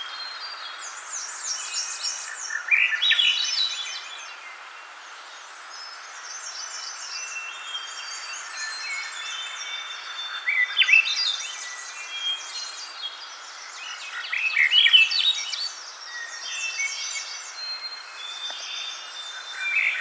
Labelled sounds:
Swainson's Thrush (Catharus ustulatus)
- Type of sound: song